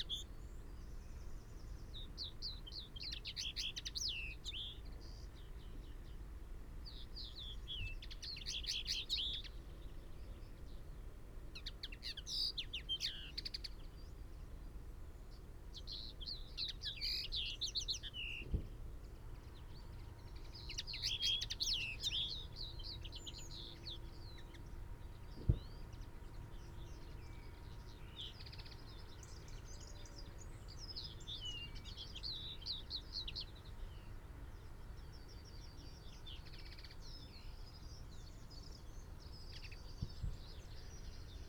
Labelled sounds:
Common Linnet (Linaria cannabina)
- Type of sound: song